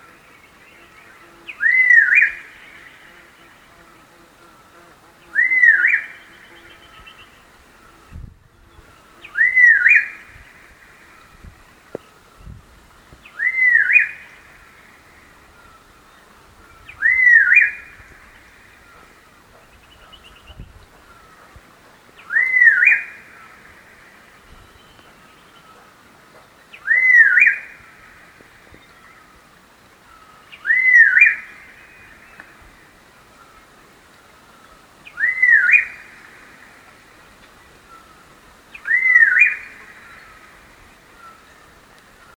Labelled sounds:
Assam Laughingthrush (Trochalopteron chrysopterum)
- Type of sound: song